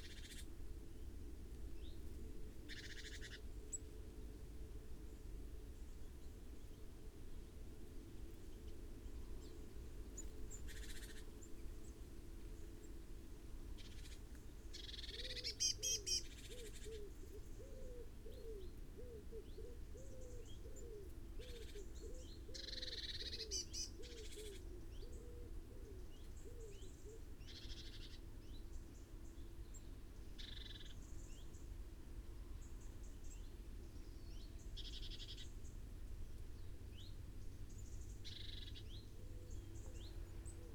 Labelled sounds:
Eurasian Blue Tit (Cyanistes caeruleus)
- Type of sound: call